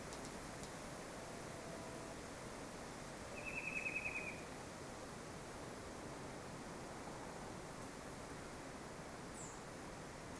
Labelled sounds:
Speckle-breasted Antpitta (Cryptopezus nattereri)
- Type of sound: call
- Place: Parque Provincial Cruce Caballero, San Pedro, Misiones, Argentina
- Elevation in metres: 615
- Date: 2012-05-19 09:42
- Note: Distance to mic. 6m. Natural call, last one of 4-5 phrases. Very near ground in thick bamboo-dominated understorey within open old growth Atlantic forest